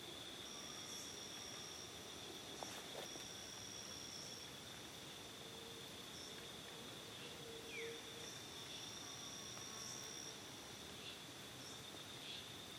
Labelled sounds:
Planalto Hermit (Phaethornis pretrei)
- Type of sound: flight call
- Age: adult
- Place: Caturaí-Goiás Rio dos peixes, Brazil
- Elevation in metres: 700
- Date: 2023-05-09 6:11
- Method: in the hand
- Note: Playback do peixe frito pavonino ao fundo